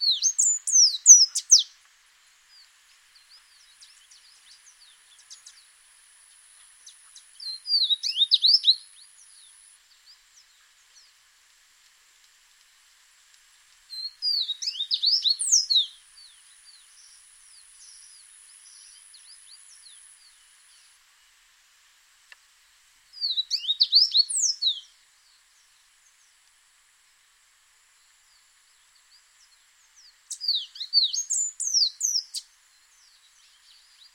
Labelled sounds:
Ruddy-breasted Seedeater (Sporophila minuta)
- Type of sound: song